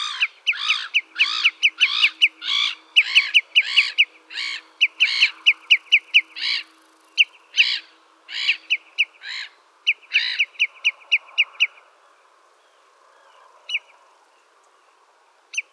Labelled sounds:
Black-headed Gull (Chroicocephalus ridibundus)
- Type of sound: call
- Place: Yakutsk, Gorod Yakutsk, Sakha (Yakutiya) Republits, Russian Federation
- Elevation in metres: 120
- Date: 2017-07-02 13:30